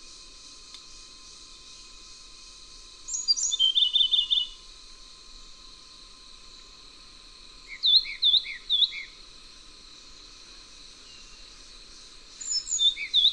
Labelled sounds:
Blue-throated Blue Flycatcher (Cyornis rubeculoides)
- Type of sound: song